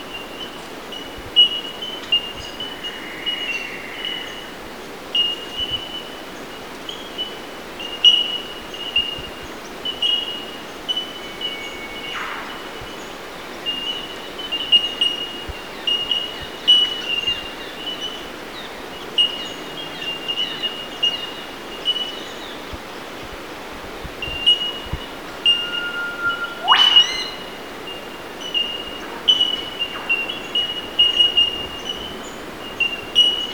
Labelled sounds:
Bell Miner (Manorina melanophrys)
- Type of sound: call, song, chorus
- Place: Mapleton Falls NP, Mapleton, Queensland, Australia
- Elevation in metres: 400
- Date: 2015-07-12 13:08